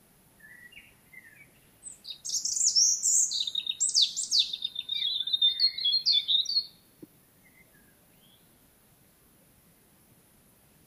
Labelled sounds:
European Robin (Erithacus rubecula)
- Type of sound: song